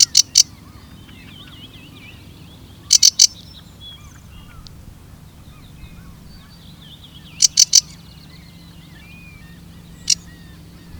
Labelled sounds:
Sedge Warbler (Acrocephalus schoenobaenus)